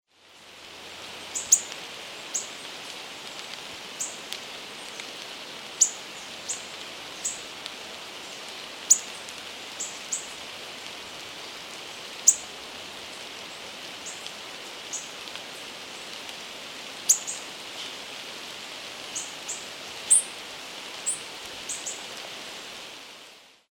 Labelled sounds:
Grey-hooded Bush Tanager (Cnemoscopus rubrirostris)
- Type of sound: call, feeding calls
- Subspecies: rubrirostris
- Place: Napo: Guango Lodge', Ecuador
- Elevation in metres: 2700